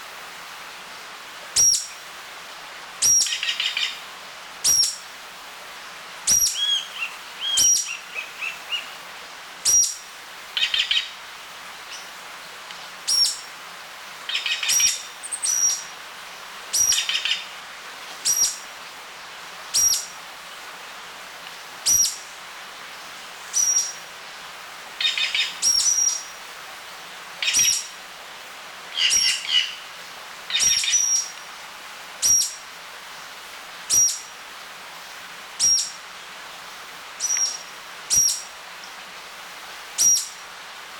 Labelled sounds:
Inca Jay (Cyanocorax yncas)